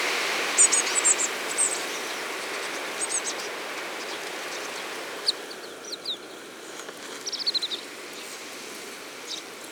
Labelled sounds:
Azure Tit (Cyanistes cyanus)
- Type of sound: flight call
- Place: Ivolginsky District, Buryatiya Republits, Russian Federation
- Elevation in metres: 500
- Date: 2019-06-24 06:00